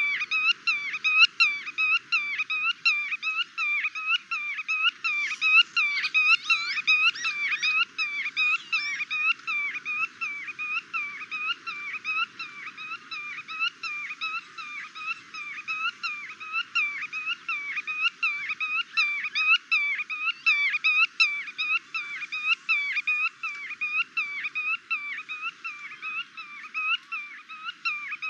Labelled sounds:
Black-tailed Godwit (Limosa limosa)
- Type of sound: song